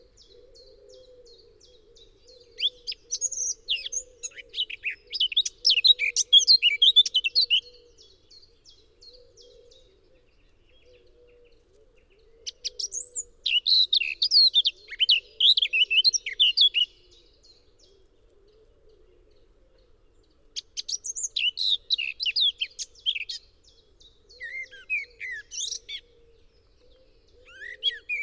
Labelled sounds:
Eurasian Blackcap (Sylvia atricapilla)
- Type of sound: song
- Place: Ryedale District (near Helperthorpe), North Yorkshire, England, United Kingdom
- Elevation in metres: 80
- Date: 2016-07-06 04:46
- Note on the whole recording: Blackcap song ... not filtered ... parabolic ... blackbird mimicry